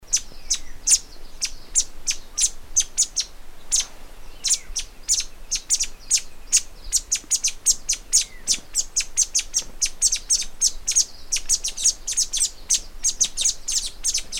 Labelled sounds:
Rufous Wren (Cinnycerthia unirufa)
- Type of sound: call
- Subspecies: unibrunnea
- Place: Pichincha: Loma Yanayacu Polylepis forest, Volcán Pichincha, Ecuador
- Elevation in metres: 3800
- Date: 2019-10-02 06:03
- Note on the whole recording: Group of five